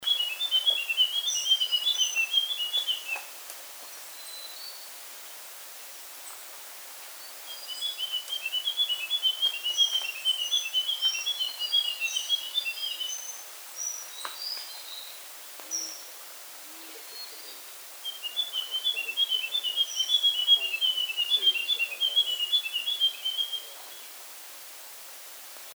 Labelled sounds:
Matinan Blue Flycatcher (Cyornis sanfordi)
- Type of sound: song
- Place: Gunung Ambang, Sulawesi, Indonesia
- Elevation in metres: 1300
- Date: 2014-08-18 08:13
- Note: Same bird as on XC194144. Two cuts joined together